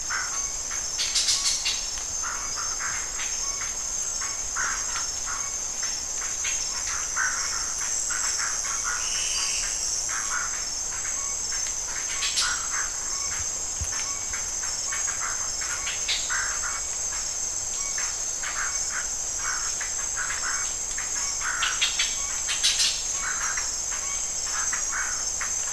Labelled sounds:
Black-bellied Gnateater (Conopophaga melanogaster)
- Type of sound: call
- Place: Carajás, Aguas Claras area, Pará, Brazil
- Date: 2005-01-20 16:30
- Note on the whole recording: ID certainty 100%. (Archiv. tape 357 side A track 3 seq. A)